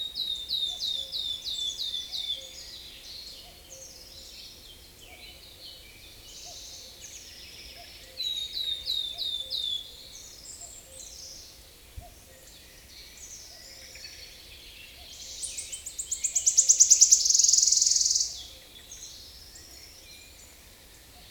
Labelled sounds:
Wood Warbler (Phylloscopus sibilatrix)
- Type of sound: song